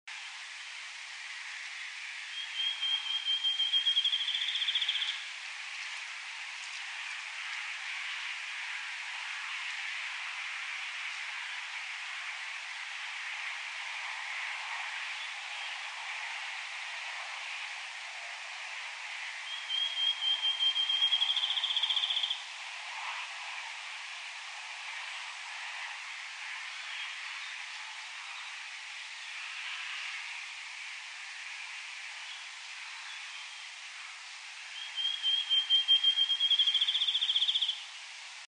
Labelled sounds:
Field Sparrow (Spizella pusilla)
- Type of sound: song
- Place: Silver Springs State Park, Kendall County, Illinois, United States
- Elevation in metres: 200
- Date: 2016-04-13 08:06